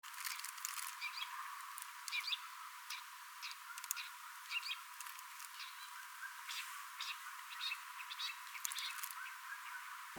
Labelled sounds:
Lesser Grey Shrike (Lanius minor)
- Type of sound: call
- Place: Zhabagly, South Kazakhstan province, Kazakhstan
- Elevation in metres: 1700
- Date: 2014-05-13 18:30